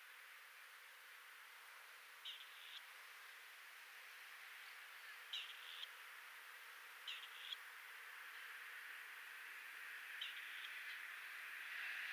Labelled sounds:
Grey Partridge (Perdix perdix)
- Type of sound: song